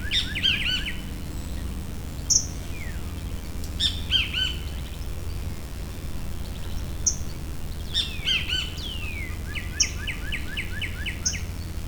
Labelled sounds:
Arctic Warbler (Phylloscopus borealis)
- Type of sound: call